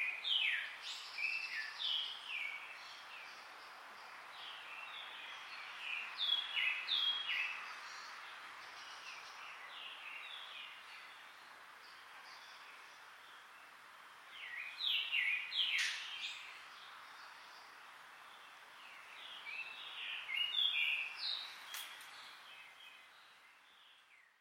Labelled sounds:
Abyssinian Thrush (Turdus abyssinicus)